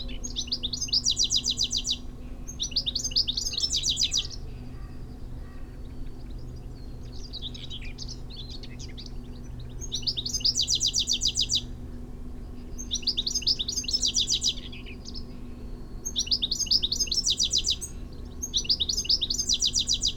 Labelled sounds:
European Goldfinch (Carduelis carduelis)